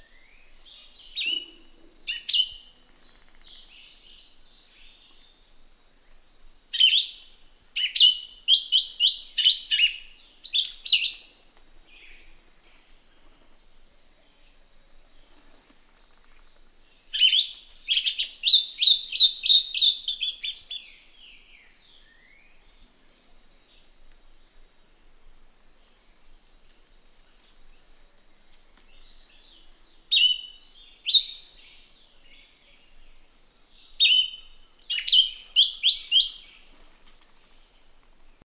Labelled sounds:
Yellow-legged Thrush (Turdus flavipes)
- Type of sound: canto